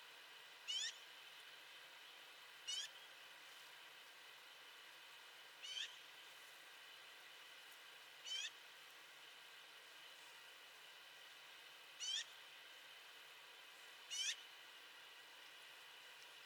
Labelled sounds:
Black-billed Magpie (Pica hudsonia)
- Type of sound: call